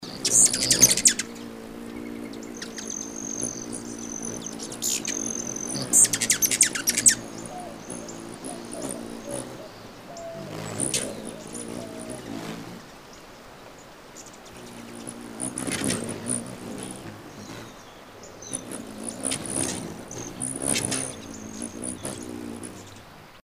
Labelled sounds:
Rufous Hummingbird (Selasphorus rufus)
- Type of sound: call
- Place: Portal, Arizona, United States
- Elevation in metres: 1400
- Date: 2013-04-13 07:25